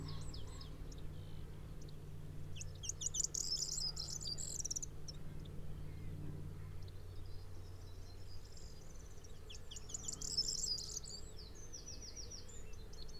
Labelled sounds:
Corn Bunting (Emberiza calandra)
- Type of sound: song
- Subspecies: calandra
- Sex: male
- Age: adult
- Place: Ryedale District (near West Lutton), North Yorkshire, England, United Kingdom
- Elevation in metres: 90
- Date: 2022-04-11 07:59